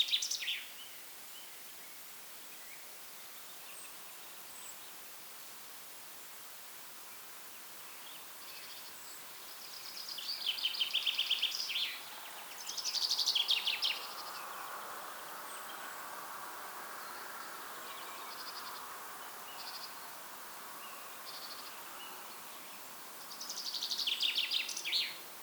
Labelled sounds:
Eurasian Treecreeper (Certhia familiaris)